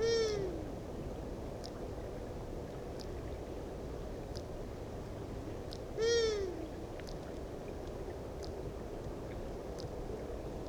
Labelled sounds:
Long-eared Owl (Asio otus)
- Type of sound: song